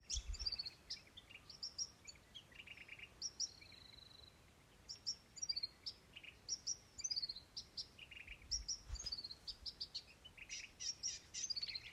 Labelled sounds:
Inland Thornbill (Acanthiza apicalis)
- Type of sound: song
- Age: adult
- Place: Mount Zeil, MacDonnell Region, Northern Territory, Australia
- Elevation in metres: 650
- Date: 2022-09-05 07:30
- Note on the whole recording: Single bird sitting in mulga tree after light rain the night before, appeared to be a display song that included mimicry of the “churr” call of the Horsfield Bronze Cuckoo, which interestingly could use the Thornbill as a host parent. Recorded on iPhone